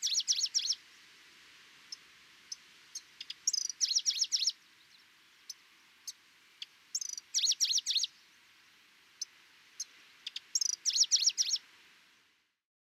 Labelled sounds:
Styan's Grasshopper Warbler (Helopsaltes pleskei)
- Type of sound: song